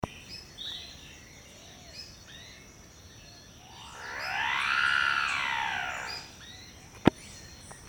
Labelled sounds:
Wattled Guan (Aburria aburri)
- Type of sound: song
- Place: Escuque, Escuque, Trujillo, Venezuela
- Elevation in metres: 950
- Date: 2019-03-15 17:51
- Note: Muy fuerte su canto estaban 2 individuos las cuales se alimentaban en un arbol a mediana altura